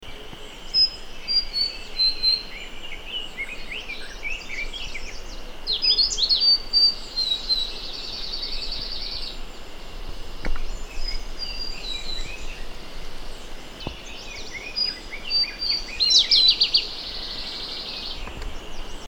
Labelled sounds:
Large-billed Leaf Warbler (Phylloscopus magnirostris)
- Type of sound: song
- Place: Foping Nature Reserve, Qinling Mountains, Shaanxi, China
- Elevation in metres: 1900
- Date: 2012-05-19 11:25